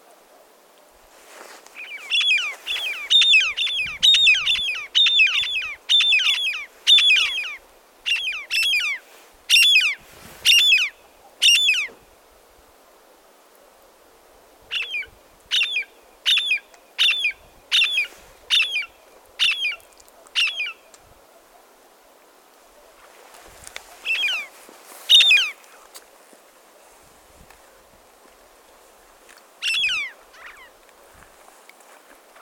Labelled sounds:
Snow Partridge (Lerwa lerwa)
- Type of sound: call